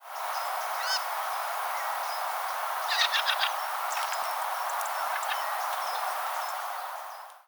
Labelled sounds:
Fieldfare (Turdus pilaris)
- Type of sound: flight call
- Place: Vijfhoek Diemen, Netherlands
- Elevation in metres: 0
- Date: 2019-11-05 07:45